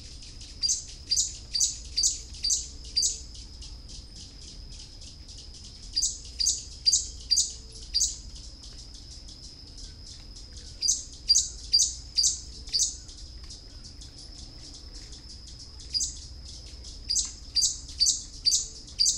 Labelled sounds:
Brown Violetear (Colibri delphinae)
- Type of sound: call